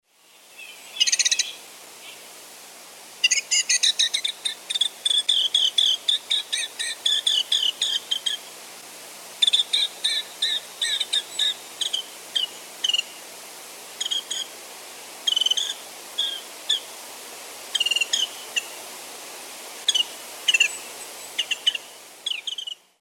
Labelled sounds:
Grass-green Tanager (Chlorornis riefferii)
- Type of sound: call
- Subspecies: riefferii
- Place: Napo: upper Cordillera de los Huacamayos, Ecuador
- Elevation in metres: 2200
- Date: 1997-01-10
- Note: Moore et al. 2013: Bird Sounds of Ecuador DVD 2 birds fighting